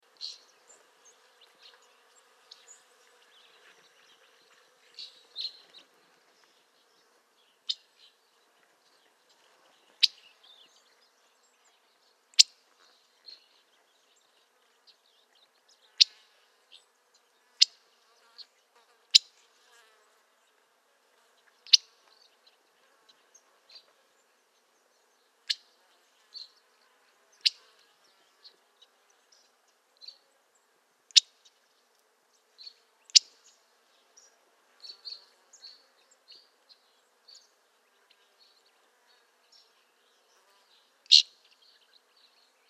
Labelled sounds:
Dickcissel (Spiza americana)
- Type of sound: call
- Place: Rodeo, Hidalgo County, New Mexico, United States
- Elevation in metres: 1200
- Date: 2019-09-15 08:12